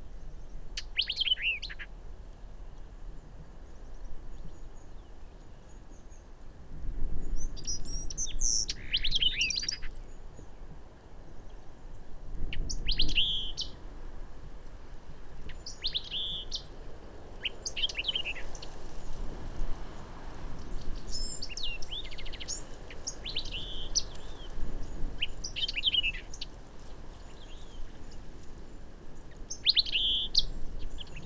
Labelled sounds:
White-eyed Vireo (Vireo griseus)
- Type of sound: song